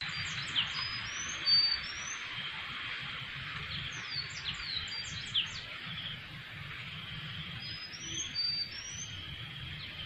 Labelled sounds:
Southern Citril (Crithagra hyposticta)
- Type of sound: call, song
- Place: Mandegee farm, oloitoktok, Kenya
- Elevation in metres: 1500
- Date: 2020-11-14 17:14